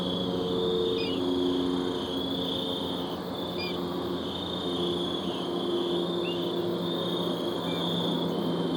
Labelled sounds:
Rose-breasted Grosbeak (Pheucticus ludovicianus)
- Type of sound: nocturnal flight call
- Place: Elkins Park, PA, United States
- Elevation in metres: 60
- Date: 2023-09-26 23:09